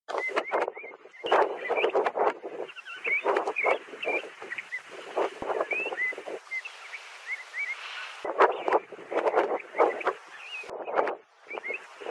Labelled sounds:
LeConte's Thrasher (Toxostoma lecontei)
- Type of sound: song
- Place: San Cristobal Valley, Yuma County, Arizona, United States
- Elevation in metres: 120
- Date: 2013-04-09 09:00